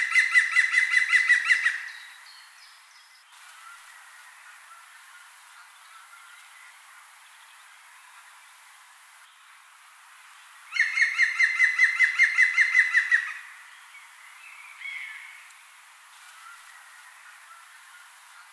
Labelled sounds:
European Green Woodpecker (Picus viridis)